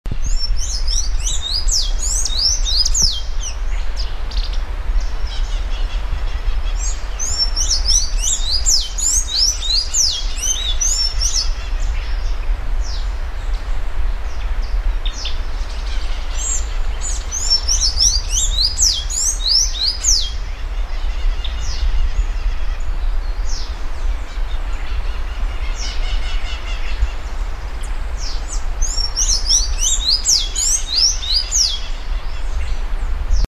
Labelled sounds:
Azure-shouldered Tanager (Thraupis cyanoptera)
- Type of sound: song
- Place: Cunha, São Paulo, Brazil
- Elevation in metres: 1100
- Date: 2010-10-24 10:00
- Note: Recoded in Barra do Bié region, near Cunha